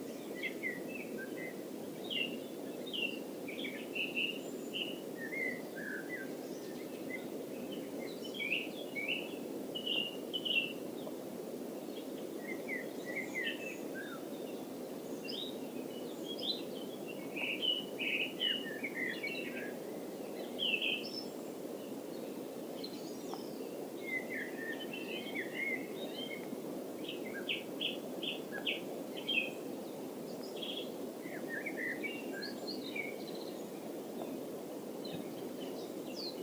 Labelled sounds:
Common Blackbird (Turdus merula)
- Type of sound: song